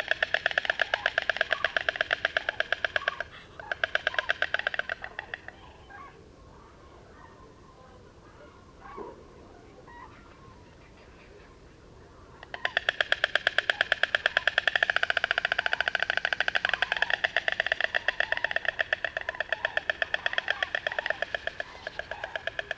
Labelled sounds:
White Stork (Ciconia ciconia)
- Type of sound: bill clapping